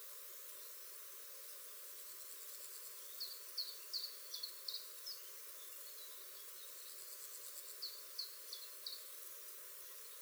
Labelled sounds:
Common Chiffchaff (Phylloscopus collybita)